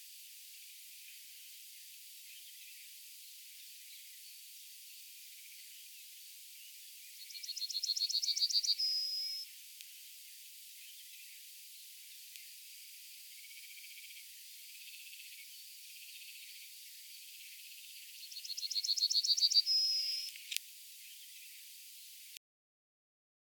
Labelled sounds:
Yellowhammer (Emberiza citrinella)
- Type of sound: song